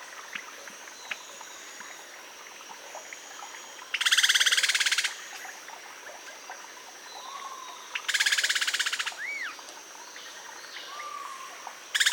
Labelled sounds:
East Amazonian Fire-eye (Pyriglena leuconota)
- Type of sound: call